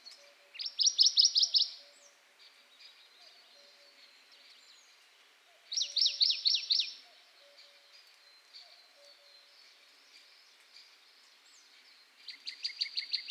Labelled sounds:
Dusky Warbler (Phylloscopus fuscatus)
- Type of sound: song